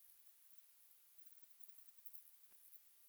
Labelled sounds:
Common Pipistrelle (Pipistrellus pipistrellus)